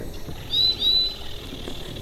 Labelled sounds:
White-throated Crake (Laterallus albigularis)
- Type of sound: call
- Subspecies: albigularis
- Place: La Laguna el Tabacal, La Vega, Cundinamarca, Colombia
- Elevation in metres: 1300
- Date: 2018-09-29 10:48